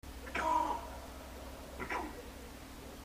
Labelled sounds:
Northern Bald Ibis (Geronticus eremita)
- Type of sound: call
- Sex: female, male
- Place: frontera, cádiz, andalucía, Spain
- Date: 2017-03-01